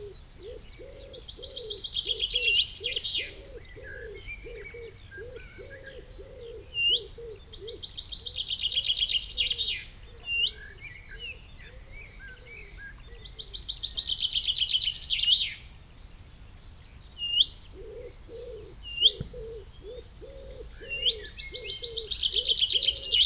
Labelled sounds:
Willow Warbler (Phylloscopus trochilus)